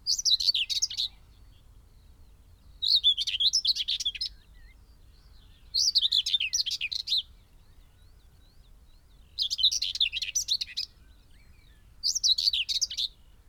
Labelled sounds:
Common Whitethroat (Curruca communis)
- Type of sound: song